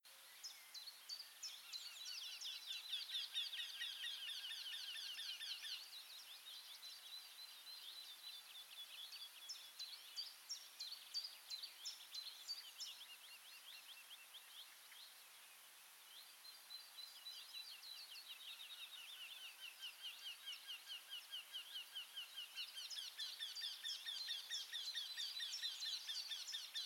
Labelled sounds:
Eurasian Wryneck (Jynx torquilla)
- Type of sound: song
- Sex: female, male
- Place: Deelen, Ede, Gelderland, Netherlands
- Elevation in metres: 80
- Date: 2016-05-03 15:19
- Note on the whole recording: first in a distance a pair is calling, then the male came closer to the nest and started calling loud and clear at 00:38